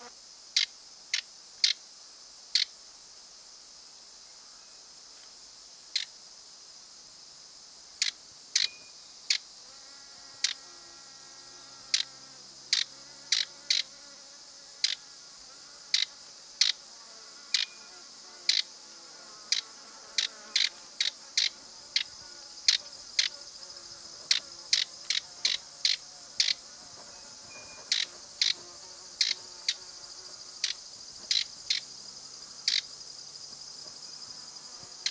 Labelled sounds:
Sunda Bush Warbler (Horornis vulcanius)
- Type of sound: call